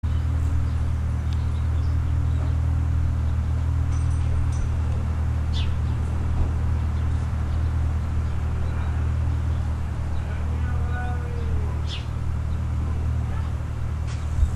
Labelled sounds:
House Sparrow (Passer domesticus)
- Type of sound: call
- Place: sevilla, andalucía, Spain
- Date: 2014-02-13
- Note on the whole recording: litle group perched on the houses in a litle street. 3ª part of 3 of this recording. Pequeño grupo de gorriones posados en los tejados de las casas de un callejón. 3ª parte de 3 de esta grabación